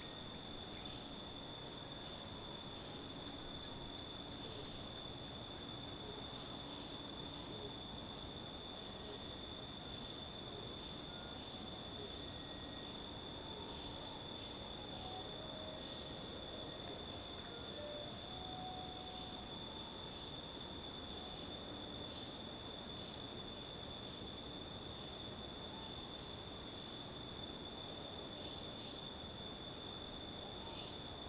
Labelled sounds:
Malayan Night Heron (Gorsachius melanolophus)
- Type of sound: song